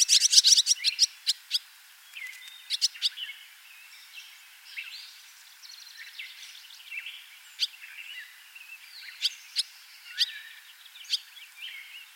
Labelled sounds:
Barn Swallow (Hirundo rustica)